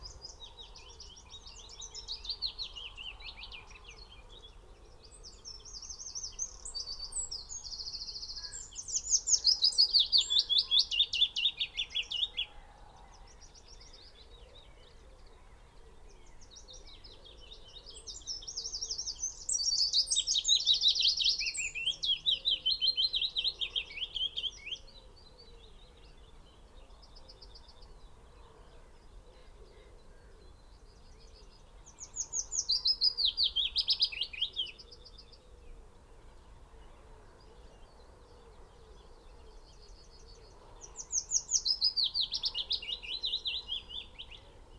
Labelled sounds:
Willow Warbler (Phylloscopus trochilus)
- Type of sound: song
- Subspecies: trochilus
- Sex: male
- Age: adult
- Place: Ryedale District, (near West Lutton), North Yorkshire, England, United Kingdom
- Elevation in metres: 100
- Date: 2022-04-18 07:28
- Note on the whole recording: Willow warbler song ... dpa 4060s clipped to bag to Zoom H5 ... from unattended time edited extended recording ... background noise